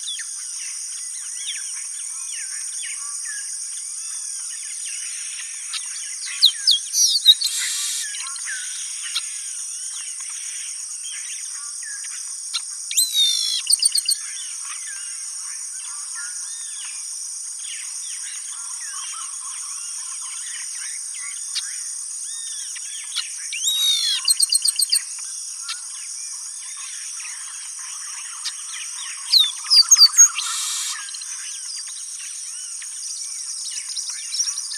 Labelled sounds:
Chestnut-capped Blackbird (Chrysomus ruficapillus)
- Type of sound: song